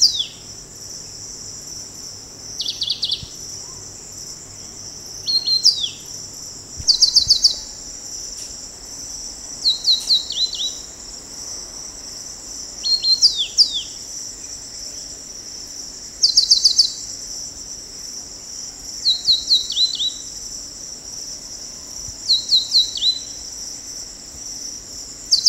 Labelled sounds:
African Pied Wagtail (Motacilla aguimp)
- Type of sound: song